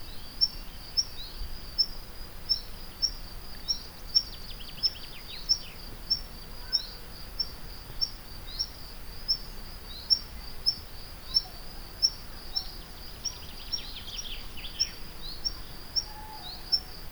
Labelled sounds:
Tree Pipit (Anthus trivialis)
- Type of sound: alarm call
- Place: Garniga Terme, Provincia di Trento, Trentino-Alto Adige, Italy
- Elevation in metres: 1500
- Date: 2018-06-25 12:25